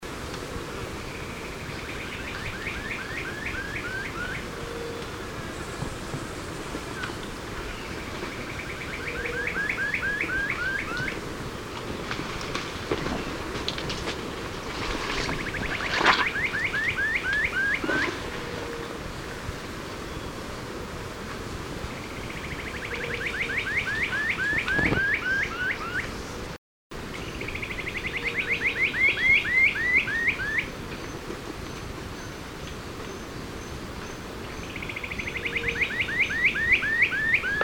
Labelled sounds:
Red-billed Scythebill (Campylorhamphus trochilirostris)
- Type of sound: song
- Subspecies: thoracicus
- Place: Guayas: Cerro La Torre, Ecuador
- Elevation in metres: 450
- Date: 1992-07-14 09:25